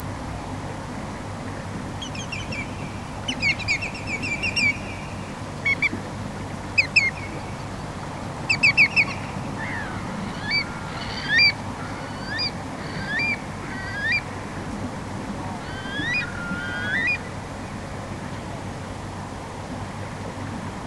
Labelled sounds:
Common Greenshank (Tringa nebularia)
- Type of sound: nocturnal flight call
- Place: Ireland (near Ballyvoge), Cork, County Cork, Ireland
- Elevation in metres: 50
- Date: 2021-09-20 03:00